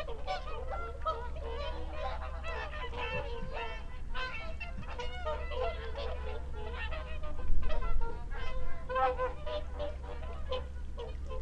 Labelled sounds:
Whooper Swan (Cygnus cygnus)